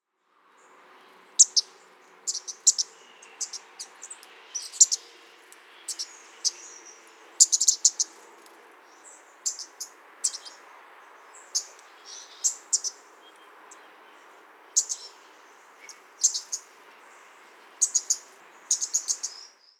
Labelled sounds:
Yellow Thornbill (Acanthiza nana)
- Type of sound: call
- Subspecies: nana
- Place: Spring Creek Reserve, Kiama, New South Wales, Australia
- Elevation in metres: 10
- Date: 2017-07-17 10:00